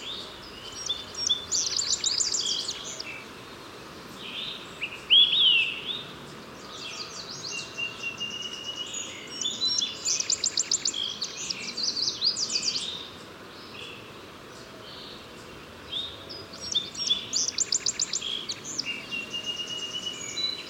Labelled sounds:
Olive-sided Flycatcher (Contopus cooperi)
- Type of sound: song